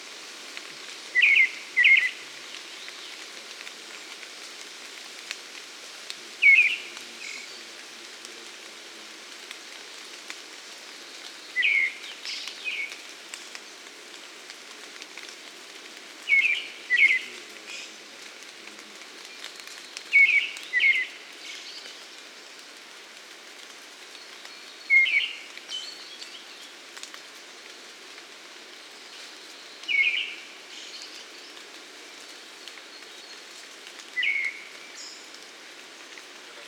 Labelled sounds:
Eyebrowed Thrush (Turdus obscurus)
- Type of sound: song
- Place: Slyudyansky District, Buryatia, Russian Federation
- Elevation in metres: 500
- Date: 2019-06-20 04:00